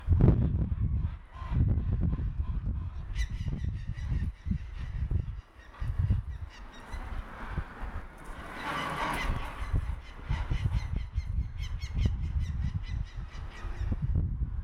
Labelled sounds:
Peregrine Falcon (Falco peregrinus)
- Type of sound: alarm call
- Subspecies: peregrinus
- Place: Cork, Cork City, County Cork, Ireland
- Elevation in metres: 0
- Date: 2017-03-31 14:00
- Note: Slightly shortened interval between bouts of calling to remove extraneous noise. Bird was mobbing a Northern Raven. Precise location not given